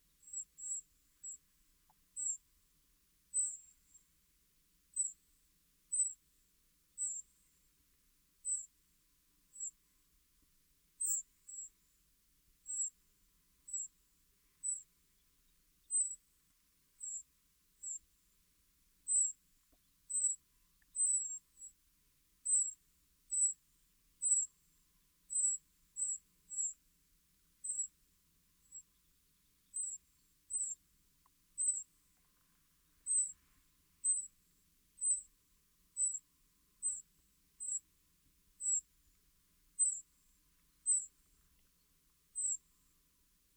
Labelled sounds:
Yellowhammer (Emberiza citrinella)